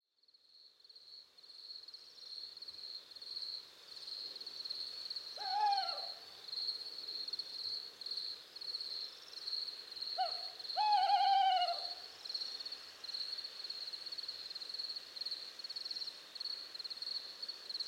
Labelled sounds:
Tawny Owl (Strix aluco)
- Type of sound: song
- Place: Mouchan, Gers, Occitanie, France
- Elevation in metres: 130
- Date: 2021-05-22 00:00